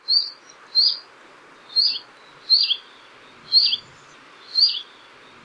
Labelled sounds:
Common Chiffchaff (Phylloscopus collybita)
- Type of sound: call
- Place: Barwik, Biebrza Marshes, Poland
- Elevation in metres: 100
- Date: 2011-08-24 07:00